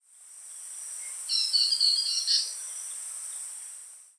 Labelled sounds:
Rufous-tailed Fantail (Rhipidura phoenicura)
- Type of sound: alarm call
- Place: Cipanas, Kabupaten Cianjur, Jawa Barat, Indonesia
- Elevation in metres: 1600
- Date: 2016-05-17 14:00